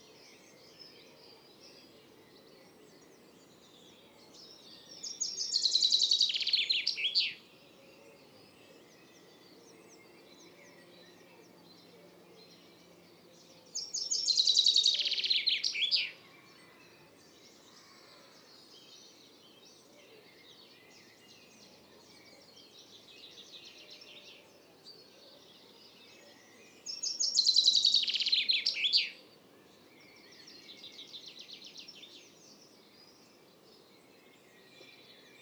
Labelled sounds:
Common Chaffinch (Fringilla coelebs)
- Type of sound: song